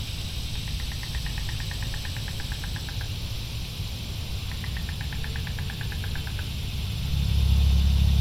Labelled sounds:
Yellow-billed Cuckoo (Coccyzus americanus)
- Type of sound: call
- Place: Sandy Hook, Monmouth Co., NJ, United States
- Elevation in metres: 0
- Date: 2021-08-20 07:30
- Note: maritime forest